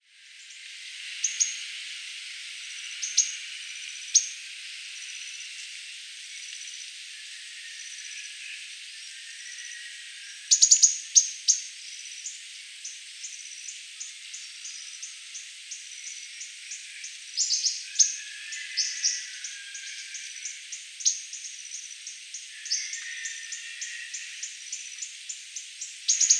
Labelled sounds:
Copper-throated Sunbird (Leptocoma calcostetha)
- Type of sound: call, song
- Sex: male
- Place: Macarascas, near Puerto Princesa), Palawan, MIMAROPA, Philippines
- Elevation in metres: 5
- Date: 2024-03-20 16:41